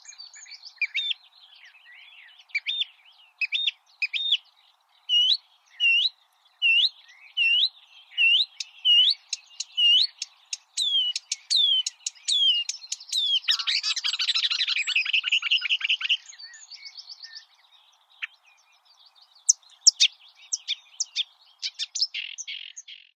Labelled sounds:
Marsh Warbler (Acrocephalus palustris)
- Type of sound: song